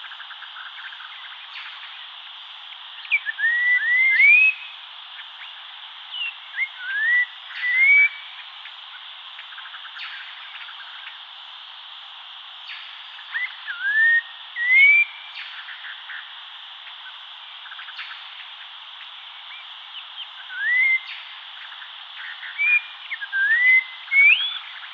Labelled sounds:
Tanzanian Illadopsis (Illadopsis distans)